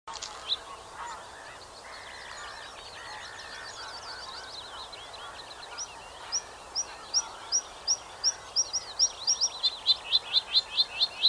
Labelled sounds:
Bluethroat (Luscinia svecica)
- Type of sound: song
- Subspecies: cyanecula
- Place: Haaksbergen, Haaksbergen, Overijssel, Netherlands
- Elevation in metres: 28
- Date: 2015-04-18 07:52